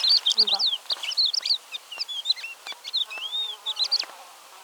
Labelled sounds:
Thekla's Lark (Galerida theklae)
- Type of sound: song, subsong
- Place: Sierra de Cádiz (near Grazalema), Cádiz, Andalucía, Spain
- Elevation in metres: 750
- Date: 2018-05-26 13:00